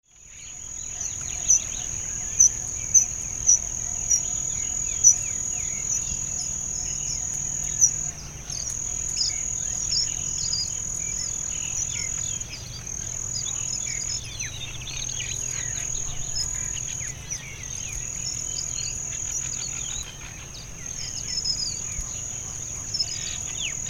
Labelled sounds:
Red Avadavat (Amandava amandava)
- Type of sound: call
- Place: Nam Kham Nature Reserve, Chiang Saen District, Chiang Rai, Thailand
- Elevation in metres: 360
- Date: 2016-02-19 10:39